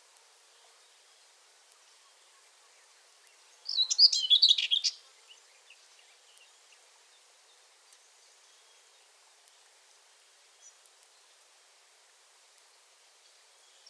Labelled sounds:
Common Whitethroat (Curruca communis)
- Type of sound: song